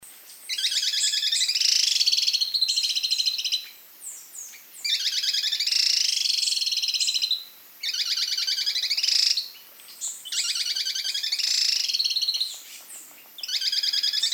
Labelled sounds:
Rufous-breasted Leaftosser (Sclerurus scansor)
- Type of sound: song
- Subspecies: scansor
- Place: Boraceia Biological Station, SP state, Brazil
- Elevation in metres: 825
- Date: 2000-04-05 12:58
- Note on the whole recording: Montane forest. This is Song A in our DVD-ROM 'Birds of Brazil'